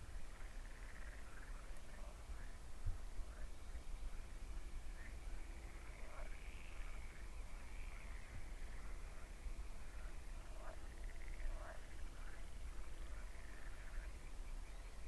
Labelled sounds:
Baillon's Crake (Zapornia pusilla)